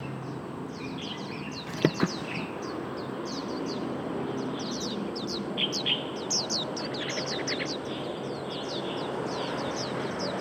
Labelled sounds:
Swinhoe's White-eye (Zosterops simplex)
- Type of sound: call
- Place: Taiwan, Chiayi City, Taiwan Province
- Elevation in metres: 140
- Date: 2019-10-24 14:13
- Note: Sound Device Mixpre 3+ Telinga PRO-8 with Stereo MK2 microphone and 22" parabola